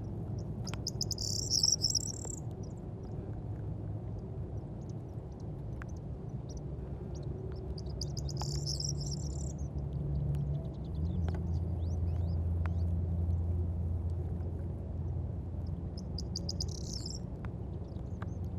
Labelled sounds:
Corn Bunting (Emberiza calandra)
- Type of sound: song
- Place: Mykolaivs'kyi district, L'vivs'ka oblast, Ukraine
- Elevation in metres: 380
- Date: 2022-07-12 16:30